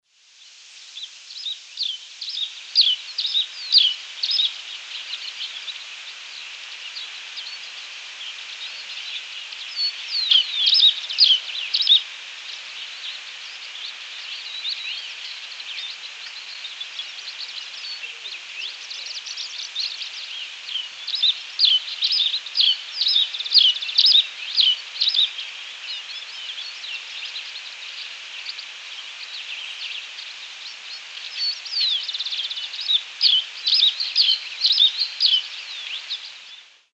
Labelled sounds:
Black-hooded Sierra Finch (Phrygilus atriceps)
- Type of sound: song
- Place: Quillacolla, Cochabamba, Bolivia
- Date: 1996-02-23